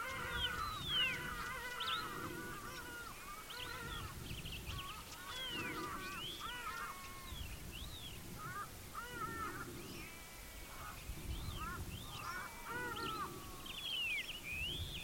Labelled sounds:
Karoo Long-billed Lark (Certhilauda subcoronata)
- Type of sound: call